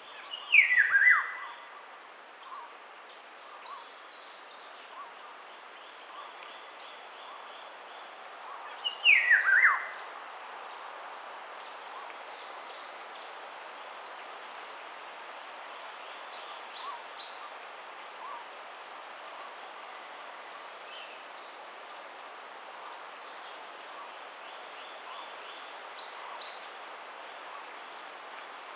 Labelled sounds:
Maroon Oriole (Oriolus traillii)
- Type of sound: song